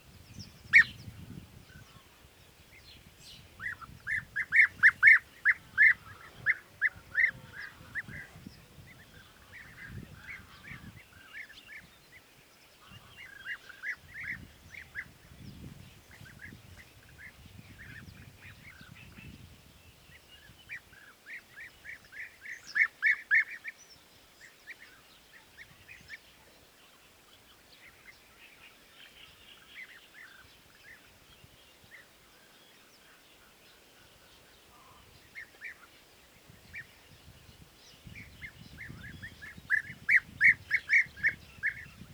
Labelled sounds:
European Bee-eater (Merops apiaster)
- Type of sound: call, flight call
- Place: Jurilovca, Jurilovca, Tulcea, Romania
- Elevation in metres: 0
- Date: 2023-07-03 19:40
- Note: Small escarpment with a breeding colony adjacent to small liman. Windy. No edit